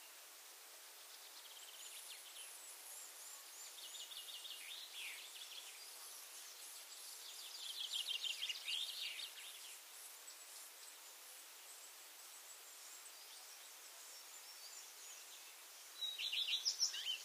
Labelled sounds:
Common Redstart (Phoenicurus phoenicurus)